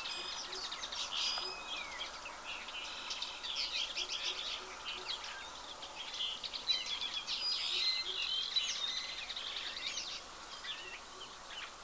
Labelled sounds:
Common Linnet (Linaria cannabina)